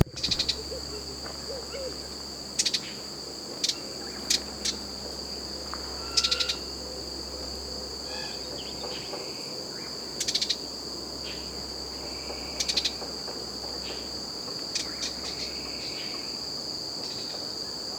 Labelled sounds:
Olive-bellied Sunbird (Cinnyris chloropygius)
- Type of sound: call
- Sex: male
- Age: adult
- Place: West Kolwa (near Kisumu), Kisumu Central, Kisumu County, Kenya
- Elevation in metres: 1100
- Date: 2023-06-07 07:00